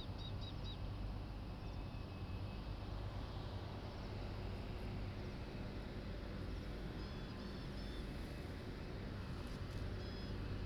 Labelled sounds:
Ashy Prinia (Prinia socialis)